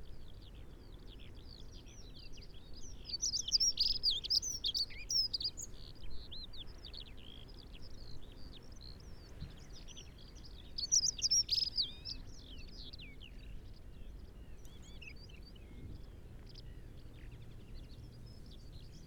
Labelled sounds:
Dunnock (Prunella modularis)
- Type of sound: song